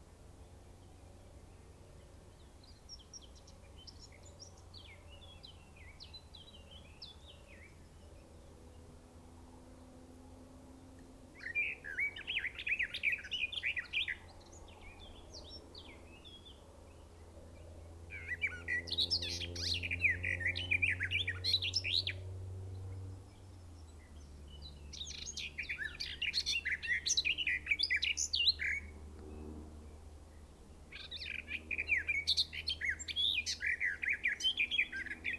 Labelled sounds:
Garden Warbler (Sylvia borin)
- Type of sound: song